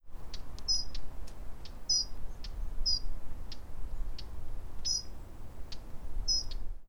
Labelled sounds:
Lesser Whitethroat (Curruca curruca)
- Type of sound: call
- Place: Glencolmcille, County Donegal, Ireland
- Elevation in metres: 40
- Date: 2019-11-03 12:00
- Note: Calls from (an Eastern) Lesser Whitethroat. A migrant in extreme western Donegal. The other calls are from a Dunnock (just before the first, second, third and fifth seconds and then just after the sixth second). All other calls are from the Lesser Whitethroat